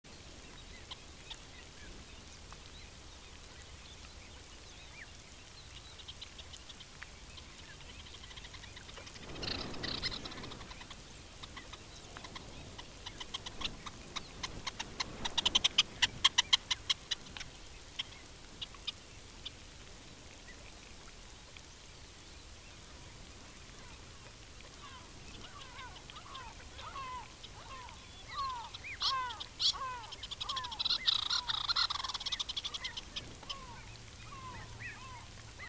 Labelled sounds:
Little Tern (Sternula albifrons)
- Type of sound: flight call
- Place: salinas de bonanza, sanlúcar de barrameda, cádiz, andalucía, Spain
- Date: 2016-06-18